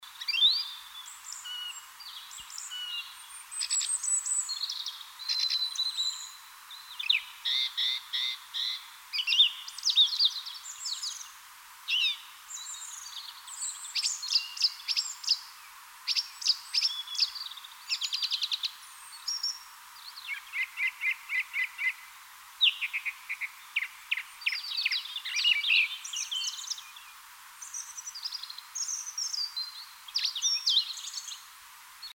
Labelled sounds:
Song Thrush (Turdus philomelos)
- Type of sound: song
- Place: Haunstetter Wald, Schwaben, Bayern, Germany
- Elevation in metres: 500
- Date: 2017-04-24 19:30